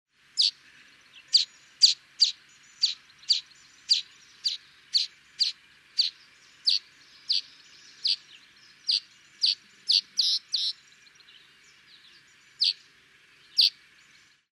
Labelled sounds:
Southern Masked Weaver (Ploceus velatus)
- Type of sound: call
- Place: Polokwane Game Reserve, Polokwane, Limpopo, South Africa
- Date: 2013-02-04 08:00